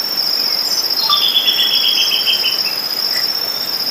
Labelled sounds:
Rufous Gnateater (Conopophaga lineata)
- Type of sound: song
- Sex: female
- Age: adult
- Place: Fazenda Grotão, Planaltina, Brasilia, Distrito Federal, Brazil
- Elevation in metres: 1000
- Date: 2022-04-09 17:21